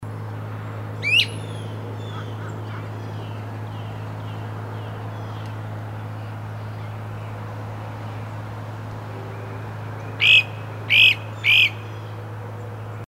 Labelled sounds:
Great Crested Flycatcher (Myiarchus crinitus)
- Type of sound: call
- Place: Anclote Gulf Park, Holiday, Pasco, Florida, United States
- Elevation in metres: 0
- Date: 2013-04-02 08:30
- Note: Single bird in open woodland